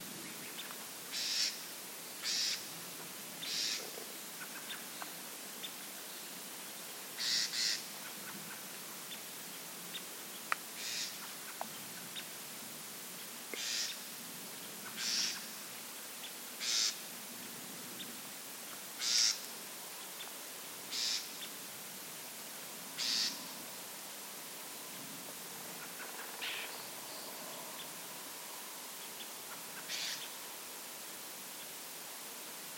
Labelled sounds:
Bewick's Wren (Thryomanes bewickii)
- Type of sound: call
- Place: Bill Williams River NWR, Arizona, United States
- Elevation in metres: 140
- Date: 2015-12-11 09:50
- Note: Area of palo verdes and mesquite on edge of large riparian forest. Recording amplified and high and low pass filters used